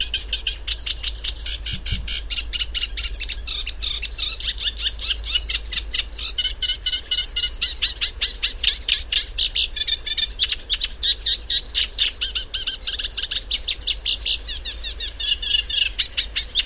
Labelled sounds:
Eurasian Reed Warbler (Acrocephalus scirpaceus)
- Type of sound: song
- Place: Frossay, Loire-Atlantique, Pays de la Loire, France
- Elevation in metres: 0
- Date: 2017-06-04 08:00